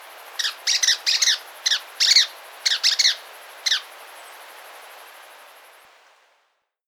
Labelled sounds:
Rufous-breasted Chat-Tyrant (Ochthoeca rufipectoralis)
- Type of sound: call
- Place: Área La Ceja/Toche, Hacienda Las Curces, Colombia
- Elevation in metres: 2600
- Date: 2020-08-08 16:00